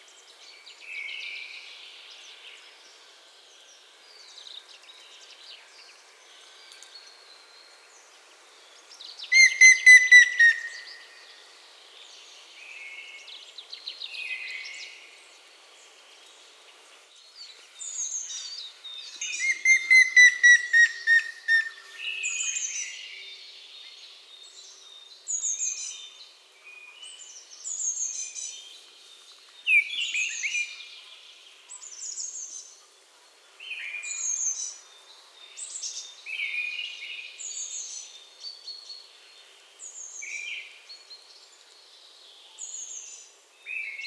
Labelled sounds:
Grey-headed Woodpecker (Picus canus)
- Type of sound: song